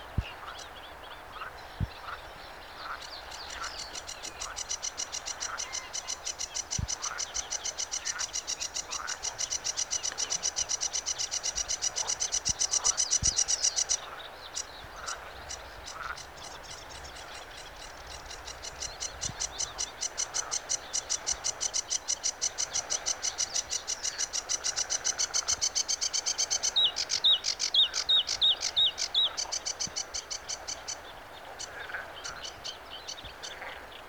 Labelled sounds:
Sedge Warbler (Acrocephalus schoenobaenus)
- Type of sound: song